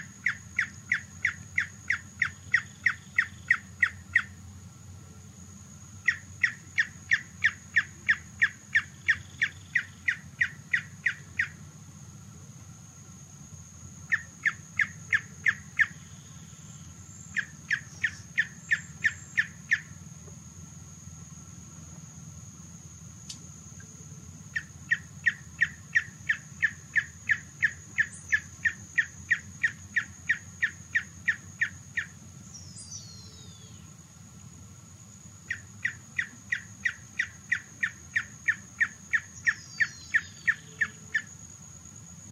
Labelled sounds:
Southern White-fringed Antwren (Formicivora grisea)